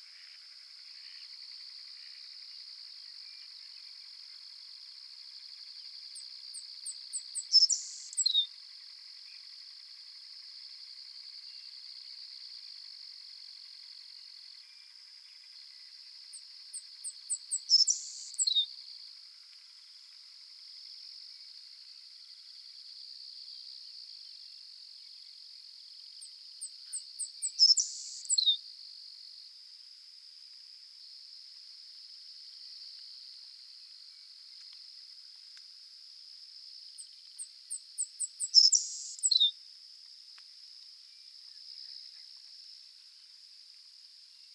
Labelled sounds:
Savannah Sparrow (Passerculus sandwichensis)
- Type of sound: song